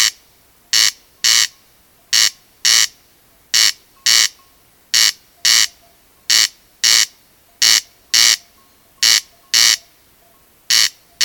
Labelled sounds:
Corn Crake (Crex crex)
- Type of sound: song